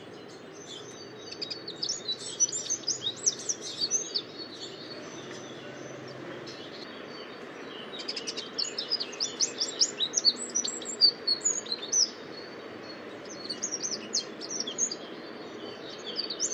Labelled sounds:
Eurasian Wren (Troglodytes troglodytes)
- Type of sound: song